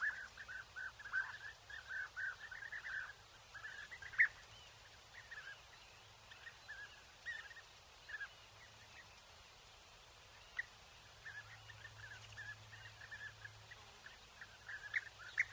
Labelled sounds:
European Bee-eater (Merops apiaster)